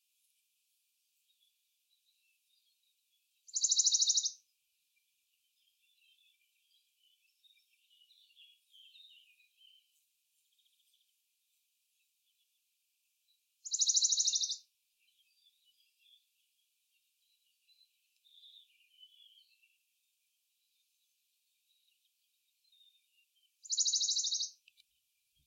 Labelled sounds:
Western Bonelli's Warbler (Phylloscopus bonelli)
- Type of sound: song